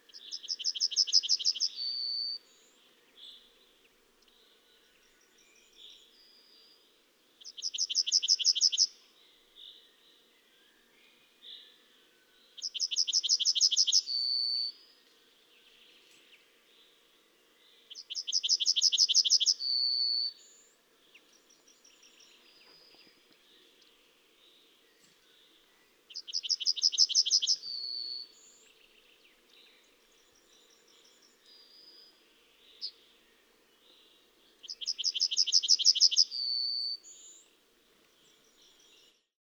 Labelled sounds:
Yellowhammer (Emberiza citrinella)
- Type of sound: song